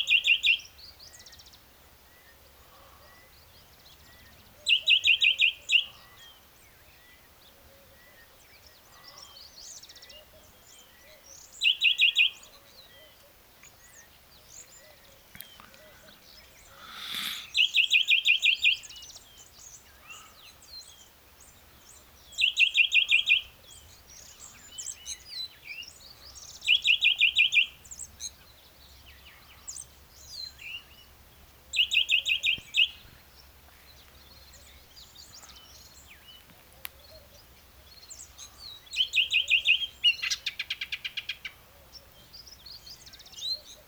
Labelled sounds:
Ashy Tit (Melaniparus cinerascens)
- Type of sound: call